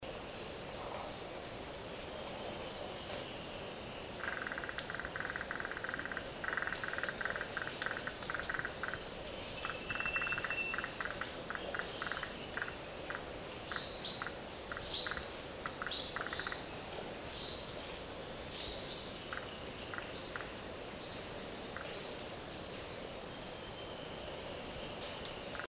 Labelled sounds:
Gilded Barbet (Capito auratus)
- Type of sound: call
- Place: Bosque de los Carpinteros - San Jorge/Morelia, Caquetá, Colombia
- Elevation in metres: 260
- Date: 2021-12-12 07:00